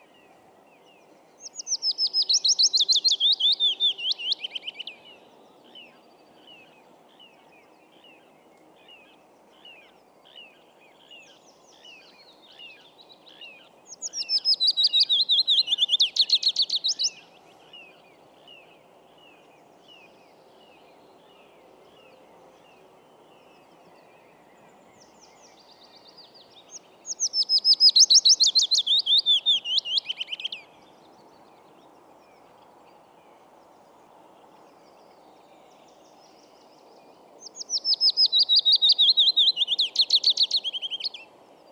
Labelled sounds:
Willow Warbler (Phylloscopus trochilus)
- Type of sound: song
- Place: Hörnefors, Umeå, Västerbottens län, Sweden
- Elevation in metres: 0
- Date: 2017-05-24 09:00